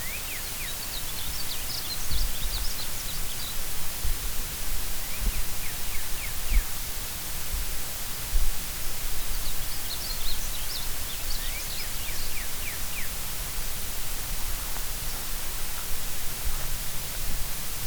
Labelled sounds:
Northern Cardinal (Cardinalis cardinalis)
- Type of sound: song